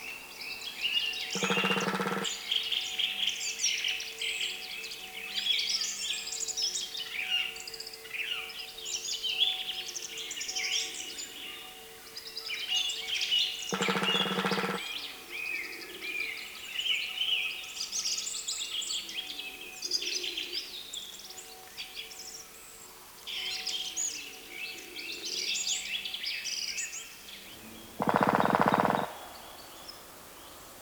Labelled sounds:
Eurasian Three-toed Woodpecker (Picoides tridactylus)
- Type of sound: drumming
- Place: Grande-Rivière Château, Jura, Bourgogne-Franche-Comté, France
- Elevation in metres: 1100
- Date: 2021-03-31 07:30